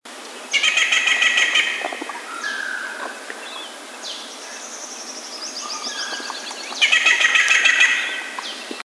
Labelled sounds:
Rufous Treepie (Dendrocitta vagabunda)
- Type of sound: call
- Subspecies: sakeratensis
- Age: adult
- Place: Yok Don National Park, Đắk Lắk, Vietnam
- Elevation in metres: 190
- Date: 2023-03-15 07:30